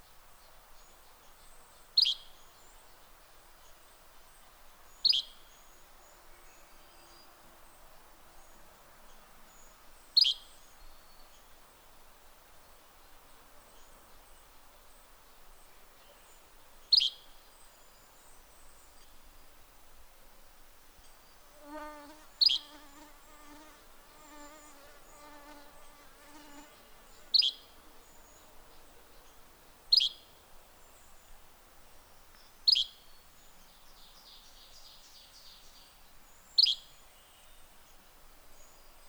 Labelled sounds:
Yellow-bellied Flycatcher (Empidonax flaviventris)
- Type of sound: song